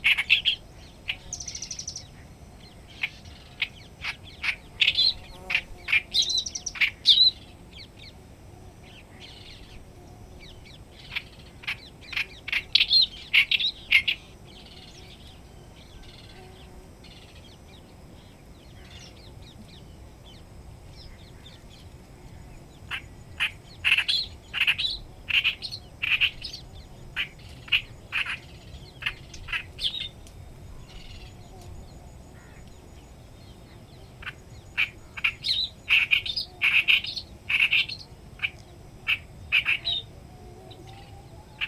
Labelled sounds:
Clamorous Reed Warbler (Acrocephalus stentoreus)
- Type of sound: call